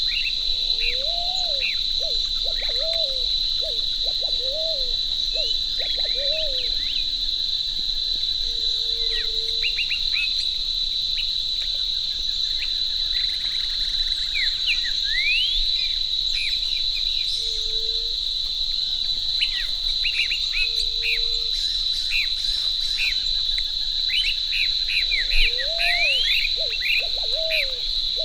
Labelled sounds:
Red-billed Pigeon (Patagioenas flavirostris)
- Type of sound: song
- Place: Cristo Rey, Cayo District, Belize
- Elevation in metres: 190
- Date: 2023-04-25 05:40